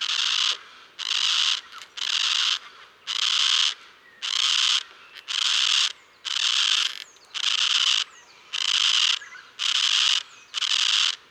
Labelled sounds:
Yellow-tailed Black Cockatoo (Zanda funerea)
- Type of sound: call